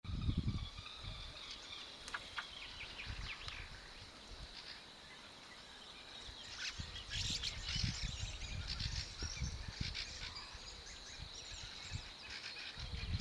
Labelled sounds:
Fieldfare (Turdus pilaris)
- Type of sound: song
- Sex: male
- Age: adult
- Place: Toky, Pidvolochys'kyi district, Ternopil's'ka oblast, Ukraine
- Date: 2021-05-02 19:11